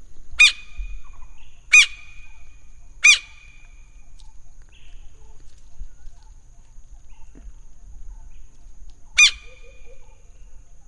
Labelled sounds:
White-bellied Woodpecker (Dryocopus javensis)
- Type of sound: call